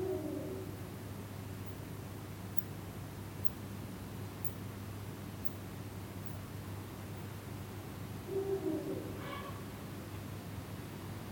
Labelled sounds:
Eurasian Eagle-Owl (Bubo bubo)